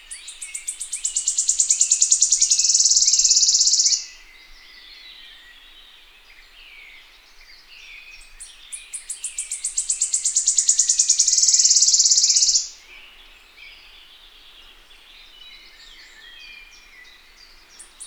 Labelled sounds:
Wood Warbler (Phylloscopus sibilatrix)
- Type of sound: song